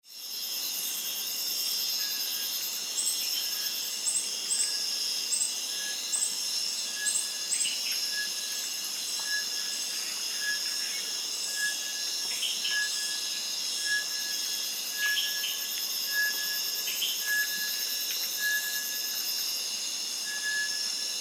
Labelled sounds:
Bartlett's Tinamou (Crypturellus bartletti)
- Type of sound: song
- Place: Manu NP (Reserved Zone), Peru
- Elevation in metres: 340
- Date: 2019-09-30 00:20